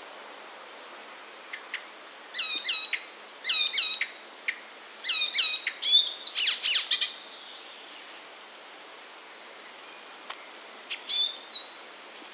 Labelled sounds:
Icterine Warbler (Hippolais icterina)
- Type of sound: song